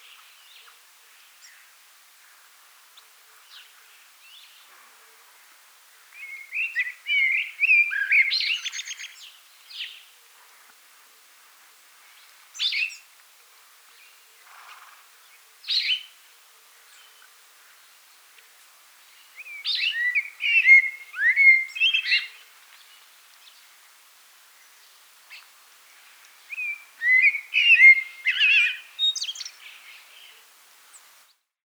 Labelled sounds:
Common Blackbird (Turdus merula)
- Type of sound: song